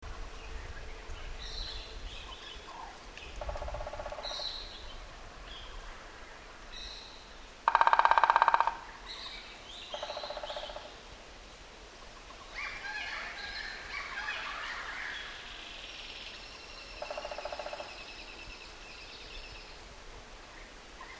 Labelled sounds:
West Indian Woodpecker (Melanerpes superciliaris)
- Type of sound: call, drumming
- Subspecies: superciliaris
- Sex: male
- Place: Finca La Belen, Camaguey, Cuba
- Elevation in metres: 300
- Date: 2013-03-17 07:20
- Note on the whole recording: Two birds drumming in response to each other. One male close, one far, sex unknown as this bird not seen. Also calls made, loud and close at the end. Open dry woodland near a farm